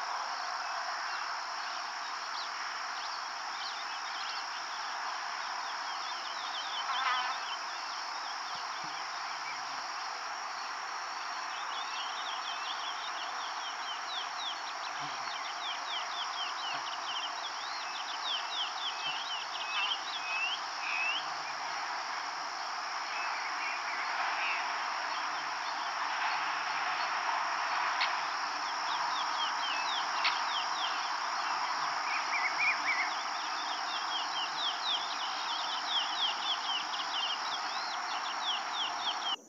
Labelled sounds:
White-bellied Seedeater (Sporophila leucoptera)
- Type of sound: song